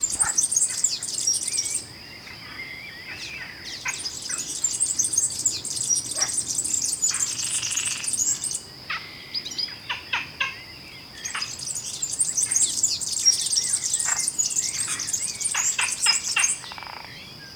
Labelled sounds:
European Serin (Serinus serinus)
- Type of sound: song
- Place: Santiago (near Tavira), Tavira, Faro, Portugal
- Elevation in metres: 10
- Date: 2019-05-02 20:05